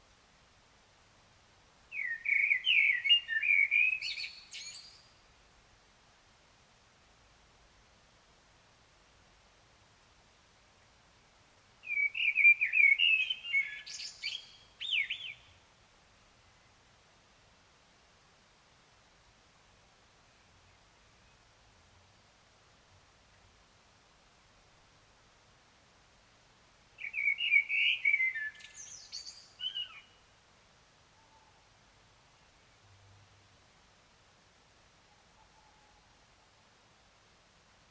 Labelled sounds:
Common Blackbird (Turdus merula)
- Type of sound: song